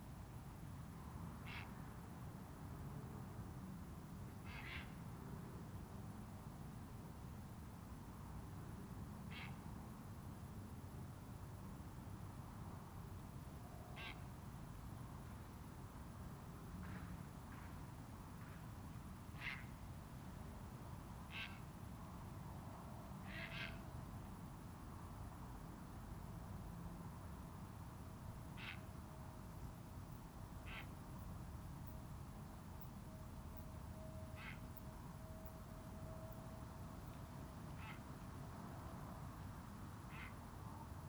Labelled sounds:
Purple Heron (Ardea purpurea)
- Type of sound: nocturnal flight call
- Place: Bondues, Nord, Hauts-de-France, France
- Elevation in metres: 20
- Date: 2023-09-03 23:00